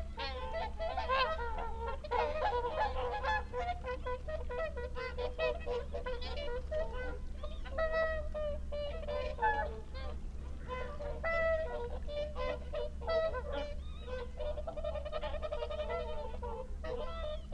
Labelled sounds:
Whooper Swan (Cygnus cygnus)